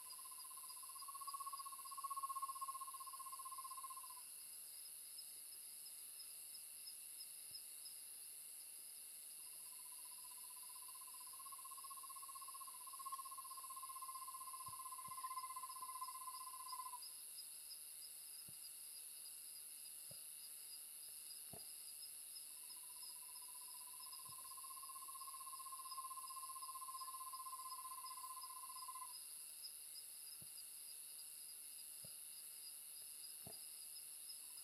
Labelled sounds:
Buff-fronted Owl (Aegolius harrisii)
- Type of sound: song
- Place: São Luiz do Paraitinga, Brazil
- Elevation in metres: 600
- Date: 2017-05-27 19:00